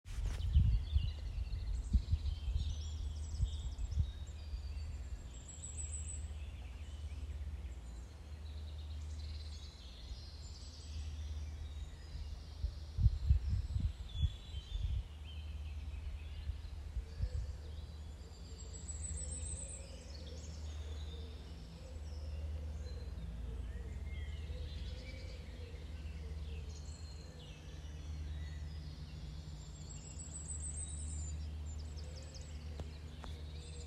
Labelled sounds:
Common Firecrest (Regulus ignicapilla)
- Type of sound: song
- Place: Near Brackley, Northamptonshire, England, United Kingdom
- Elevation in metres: 140
- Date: 2023-05-14 10:00